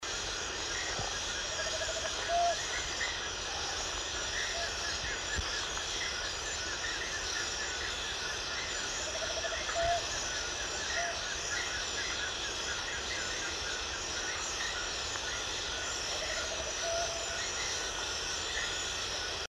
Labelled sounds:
Tropical Screech Owl (Megascops choliba)
- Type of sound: song
- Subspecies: cruciger
- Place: Finca La Pradera, Parroquia Remolinos, Municipio Puerto Lopez, Meta, Colombia
- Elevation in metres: 400
- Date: 2000-04-16 22:30